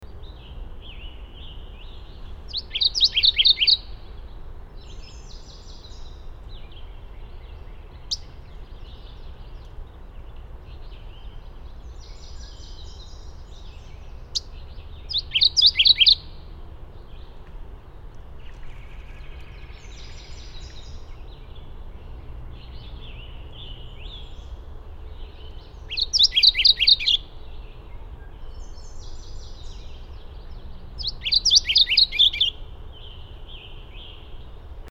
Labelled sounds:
Mourning Warbler (Geothlypis philadelphia)
- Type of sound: call, song
- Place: Ryerson Conservation Area, Lake County, Illinois, United States
- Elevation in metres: 200
- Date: 2019-05-26 08:00
- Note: The call may or may not be from the singer; it does not match any version of any Mourning Warbler call I have ever heard